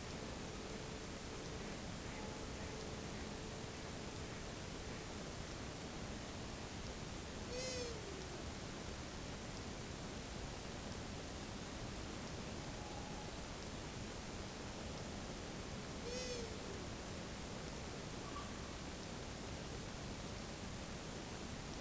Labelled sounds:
Long-eared Owl (Asio otus)
- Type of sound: song